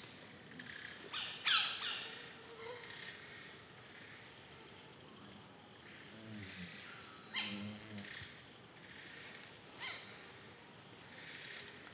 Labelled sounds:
Black-necked Red Cotinga (Phoenicircus nigricollis)